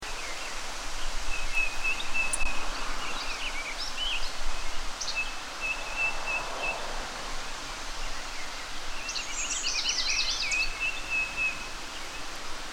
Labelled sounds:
Baltimore Oriole (Icterus galbula)
- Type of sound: song
- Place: Near Whitesand Lake, SK, Canada
- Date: 2013-06-18 17:40